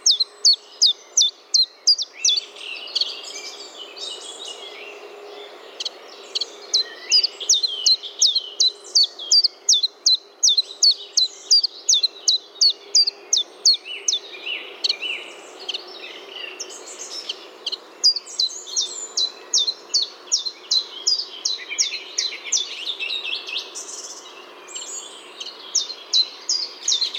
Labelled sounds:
Common Chiffchaff (Phylloscopus collybita)